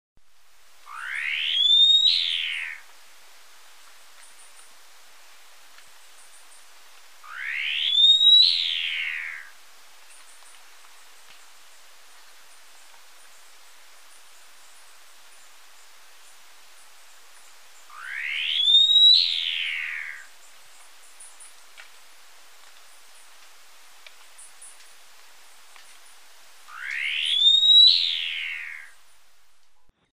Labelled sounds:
Swallow-tailed Nightjar (Uropsalis segmentata)
- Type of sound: song
- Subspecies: segmentata
- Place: Pichincha: Tandayapa ridge 3 km SSW Tandayapa, Ecuador
- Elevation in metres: 2200